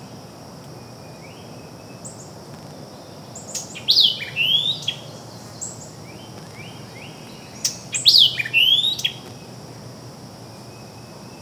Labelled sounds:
White-eyed Vireo (Vireo griseus)
- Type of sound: song